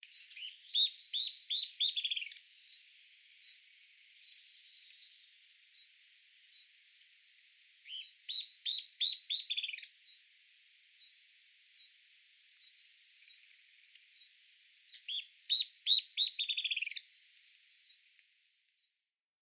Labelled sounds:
Line-cheeked Spinetail (Cranioleuca antisiensis)
- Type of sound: song
- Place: Reserva Bosque Hanne, Utuana, Loja, Ecuador
- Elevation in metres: 1400
- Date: 2015-01-14 15:00